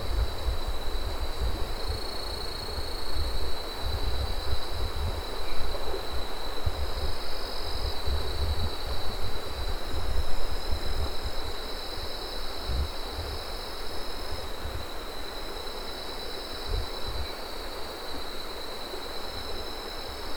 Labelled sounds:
Long-tufted Screech Owl (Megascops sanctaecatarinae)
- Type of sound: song